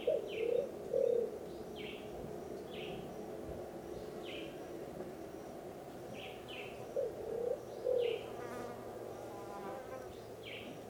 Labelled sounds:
White-crowned Pigeon (Patagioenas leucocephala)
- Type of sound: song